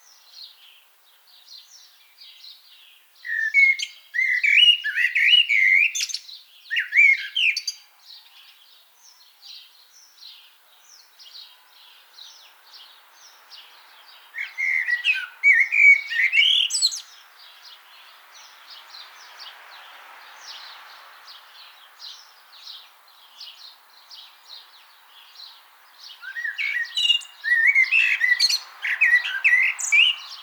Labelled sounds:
Common Blackbird (Turdus merula)
- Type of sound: song